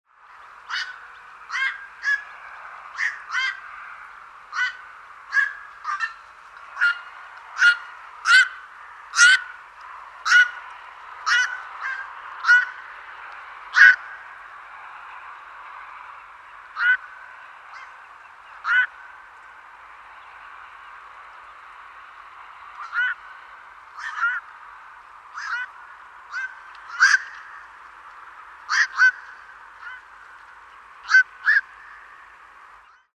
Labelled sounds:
Black-crowned Night Heron (Nycticorax nycticorax)
- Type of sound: call, flight call, nocturnal flight call
- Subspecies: nycticorax
- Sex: female, male
- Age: adult, juvenile
- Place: Gmina Cyców, łęczyński, Lubelskie, Poland
- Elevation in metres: 170
- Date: 2020-08-03 21:00
- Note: part from 27 bird flock